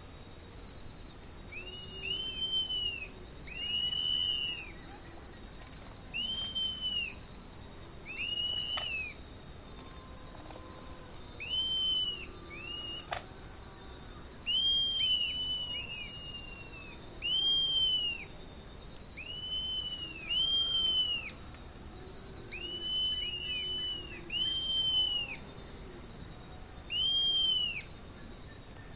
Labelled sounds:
Rusty-margined Flycatcher (Myiozetetes cayanensis)
- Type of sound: call